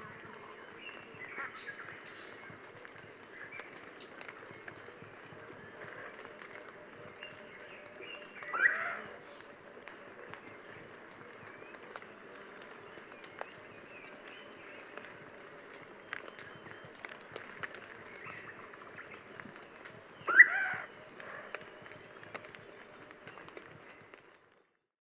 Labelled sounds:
African Pitta (Pitta angolensis)
- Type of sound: song